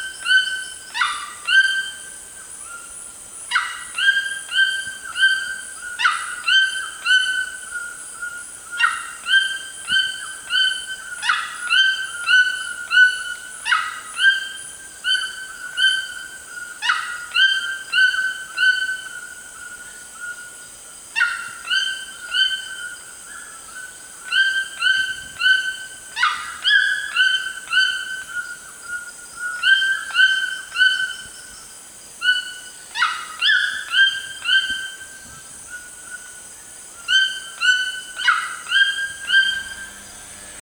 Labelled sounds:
White-throated Toucan (Ramphastos tucanus)
- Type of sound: call